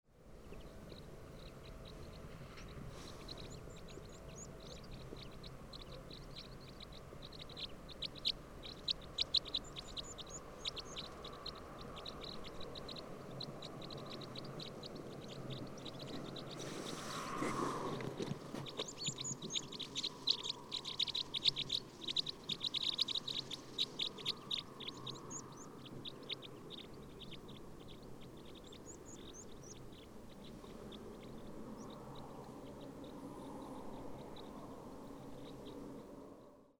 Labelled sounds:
Red Crossbill (Loxia curvirostra)
- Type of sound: flight call
- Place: Harden Quarries, Penistone, South Yorkshire, England, United Kingdom
- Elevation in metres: 400
- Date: 2021-10-13 10:18